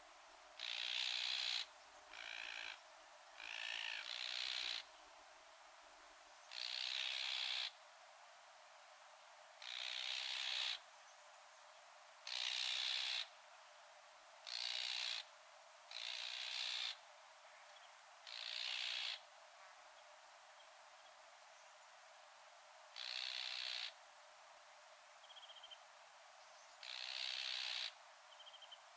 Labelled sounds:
Iberian Magpie (Cyanopica cooki)
- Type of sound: call